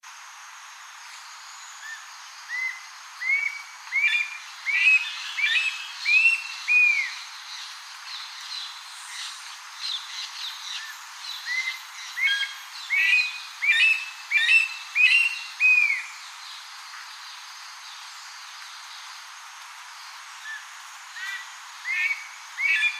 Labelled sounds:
Grey-hooded Attila (Attila rufus)
- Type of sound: song
- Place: Red Trail, Reserva Ecologica Guapiaçu, RJ, Brazil
- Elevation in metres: 500
- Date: 2015-11-29 06:30